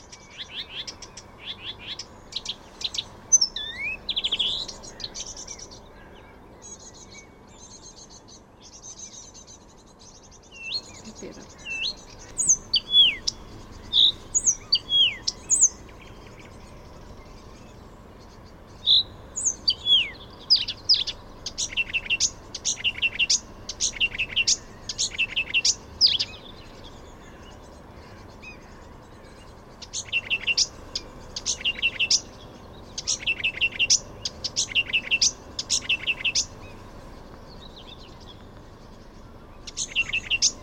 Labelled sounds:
Blyth's Reed Warbler (Acrocephalus dumetorum)
- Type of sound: song
- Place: Stilleryd, Karlshamn Municipality, Blekinge län, Sweden
- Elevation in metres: 10
- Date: 2022-06-18 07:30